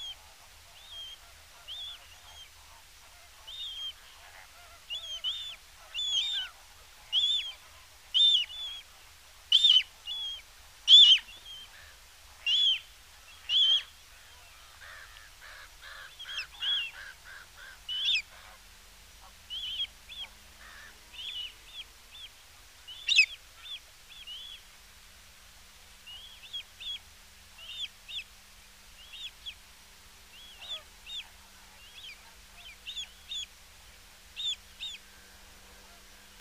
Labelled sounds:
Slender-billed Gull (Chroicocephalus genei)
- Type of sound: begging call
- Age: juvenile
- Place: salinas de bonanza, sanlúcar de barrameda, cádiz, andalucía, Spain
- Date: 2016-08-07